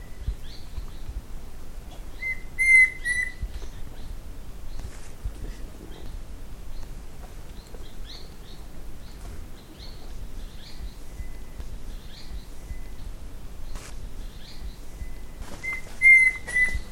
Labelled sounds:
Yellow-breasted Antpitta (Grallaria flavotincta)
- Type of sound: song
- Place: Reserva Las Grallarias, Mindo, Pichincha, Ecuador
- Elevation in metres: 2000
- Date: 2010-11-22